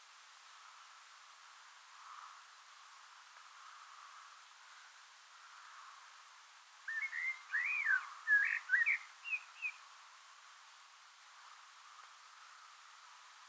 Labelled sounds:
Common Blackbird (Turdus merula)
- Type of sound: song